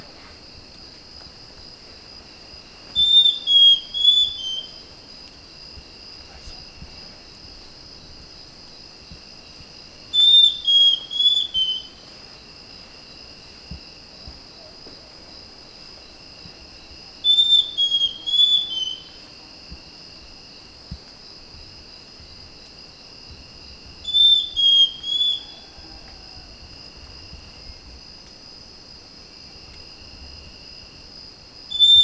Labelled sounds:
Cordillera Azul Antbird (Myrmoderus eowilsoni)
- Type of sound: song
- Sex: female, male
- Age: adult
- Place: Plataforma, San Martin, Peru
- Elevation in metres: 1600
- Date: 2022-11-10 07:00